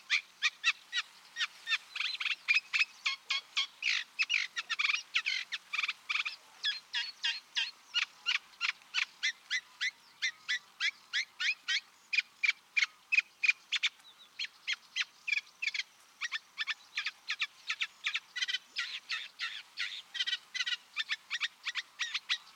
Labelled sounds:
Eurasian Reed Warbler (Acrocephalus scirpaceus)
- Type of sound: song